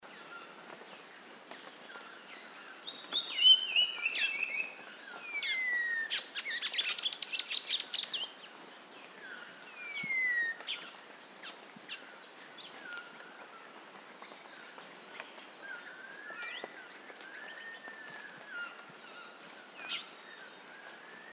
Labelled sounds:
Palm Tanager (Thraupis palmarum)
- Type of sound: call, song
- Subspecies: violilavata
- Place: ca 6.5 km east of Guallabillas, northwest Pichincha, Ecuador
- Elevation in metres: 900
- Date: 2009-06-03 09:14